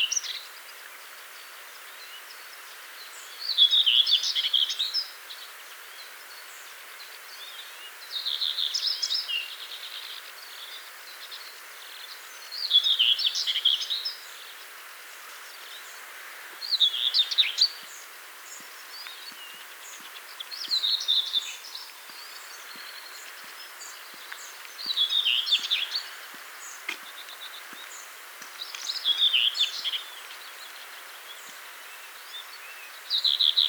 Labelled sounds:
Common Whitethroat (Curruca communis)